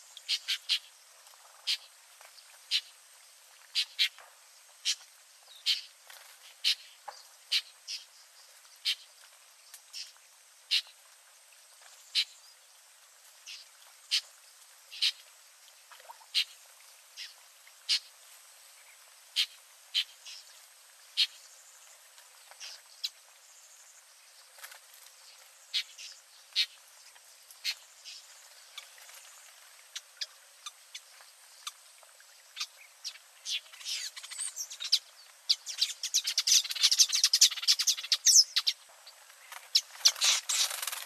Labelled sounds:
Black-headed Weaver (Ploceus melanocephalus)